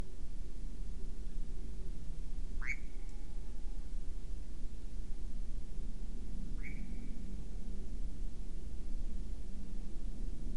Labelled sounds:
European Nightjar (Caprimulgus europaeus)
- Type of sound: song
- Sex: male
- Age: adult
- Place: Bishops Wood, near Chipnall, Shropshire/Staffordshire, England, United Kingdom
- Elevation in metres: 140
- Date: 2020-06-04 03:30